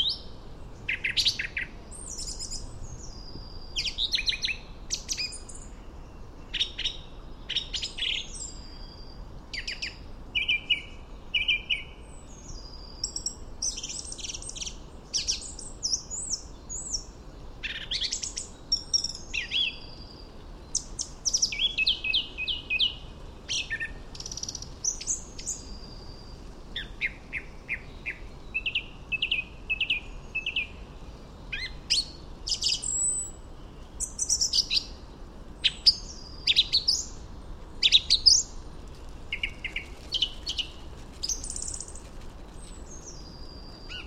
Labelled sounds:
Song Thrush (Turdus philomelos)
- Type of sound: song